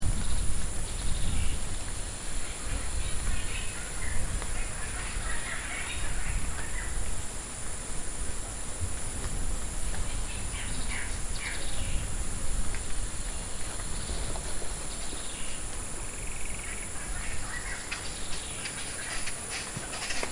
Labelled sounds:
Chattering Cisticola (Cisticola anonymus)
- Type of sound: song
- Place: Lobeke National Park, trail to Gran Savana, third point, Cameroon
- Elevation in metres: 440
- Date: 2019-03-14 11:30